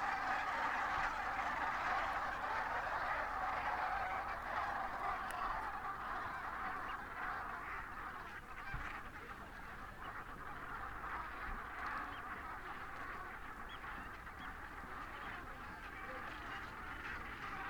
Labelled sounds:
Brant Goose (Branta bernicla)